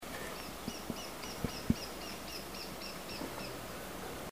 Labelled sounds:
Lesser Spotted Woodpecker (Dryobates minor)
- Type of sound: call
- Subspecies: hortorum
- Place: Zawadowskie Islands Vistula River Warsaw, Poland
- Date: 2009-09-13 12:00